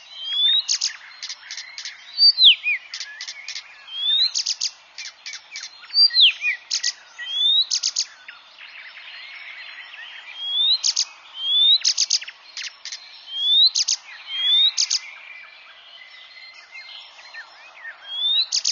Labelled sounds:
Blyth's Reed Warbler (Acrocephalus dumetorum)